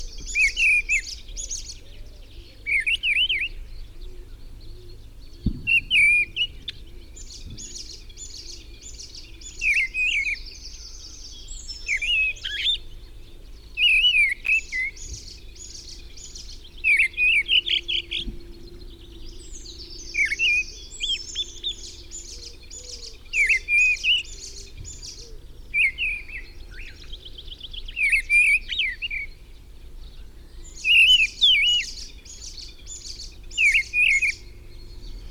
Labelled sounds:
Mistle Thrush (Turdus viscivorus)
- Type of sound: call
- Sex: male
- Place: Ryedale District (near West Lutton), North Yorkshire, England, United Kingdom
- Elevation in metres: 100
- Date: 2012-03-04 08:22
- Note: Mistle thrush soundscape ... not filtered ... parabolic ... background noise